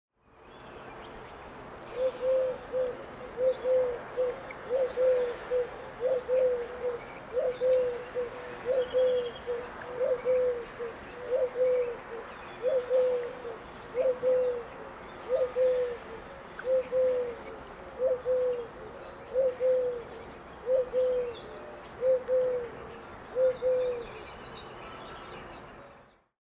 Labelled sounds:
Eurasian Collared Dove (Streptopelia decaocto)
- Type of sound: song
- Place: Encanto Park (near Phoenix), Maricopa County, Arizona, United States
- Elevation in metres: 340
- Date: 2017-02-13 10:07